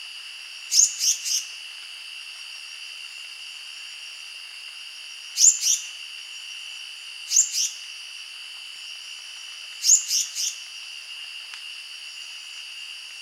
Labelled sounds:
Black-naped Monarch (Hypothymis azurea)